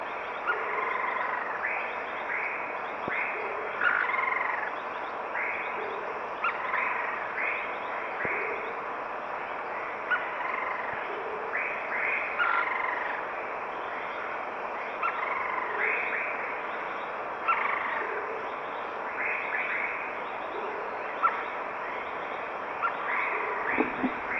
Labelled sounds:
Lineated Woodpecker (Dryocopus lineatus)